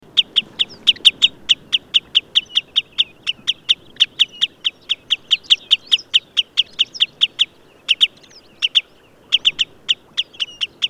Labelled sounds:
Wood Sandpiper (Tringa glareola)
- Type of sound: alarm call
- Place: Tavvavuoma, Lappland, Sweden
- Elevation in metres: 547
- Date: 2010-06-23 07:16